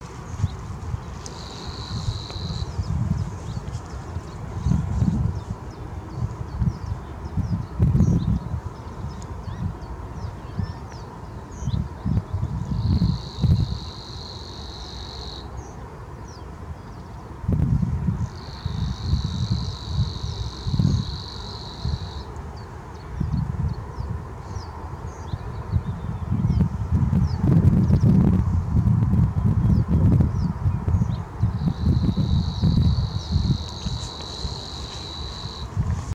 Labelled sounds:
Savi's Warbler (Locustella luscinioides)
- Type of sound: song
- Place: Västra Götalands län, Sweden
- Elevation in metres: 0
- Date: 2019-04-28 17:13